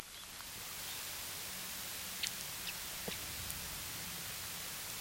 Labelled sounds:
Grey-crowned Rosy Finch (Leucosticte tephrocotis)
- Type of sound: call
- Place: Babb, Glacier County, Montana, United States
- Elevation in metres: 1600
- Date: 2017-10-27 17:01